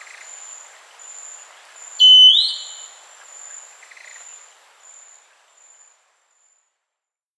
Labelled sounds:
Grey-tailed Piha (Snowornis subalaris)
- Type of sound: song
- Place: Reserva Natural La Isla Escondida, Orito, Putumayo, Colombia
- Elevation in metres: 850
- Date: 2020-12-10 11:00